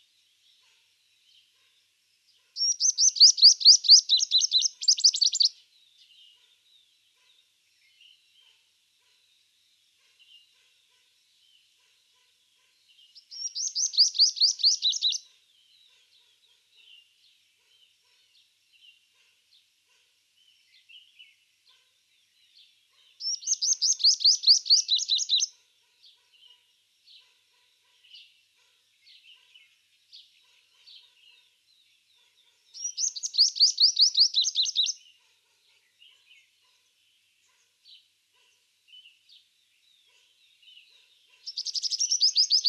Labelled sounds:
Purple Sunbird (Cinnyris asiaticus)
- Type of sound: Song